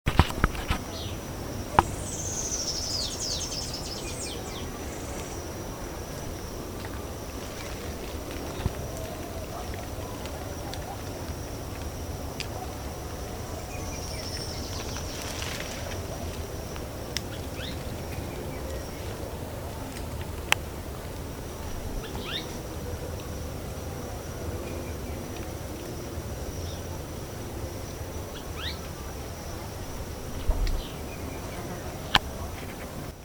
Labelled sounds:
Yellow-headed Brushfinch (Atlapetes flaviceps)
- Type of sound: songl
- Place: Quinchia, Departamento de Risaralda, Colombia
- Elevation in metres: 1650
- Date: 2012-07-21 07:57